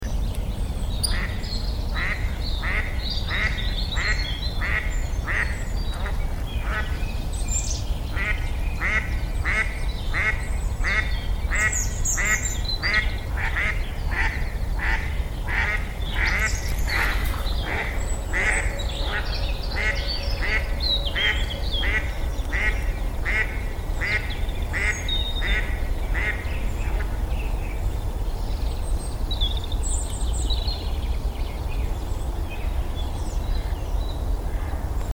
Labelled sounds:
Mallard (Anas platyrhynchos)
- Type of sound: alarm call
- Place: Crassy, Divonne, Ain, France
- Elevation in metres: 460
- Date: 2012-03-17 10:30